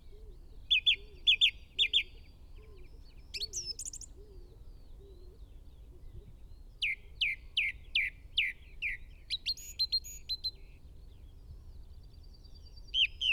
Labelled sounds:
Song Thrush (Turdus philomelos)
- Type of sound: song